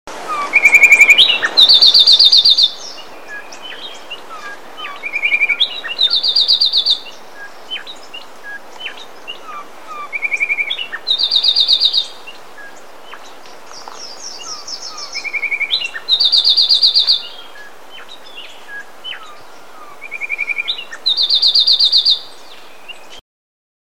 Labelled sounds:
Sepia-brown Wren (Cinnycerthia olivascens)
- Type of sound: song
- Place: near Palestina, Pitalito-Mocoa road, Huila, Colombia
- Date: 1997-10-12 00:00
- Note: score for loud phrases. apparently another bird sings very softly. same bird as nr:7871